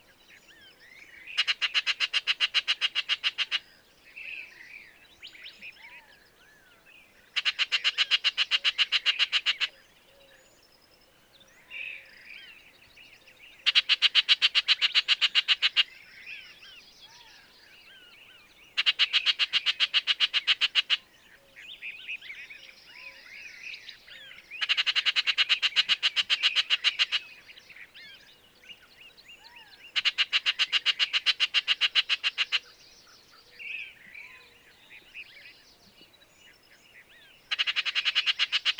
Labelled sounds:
Bullock's Oriole (Icterus bullockii)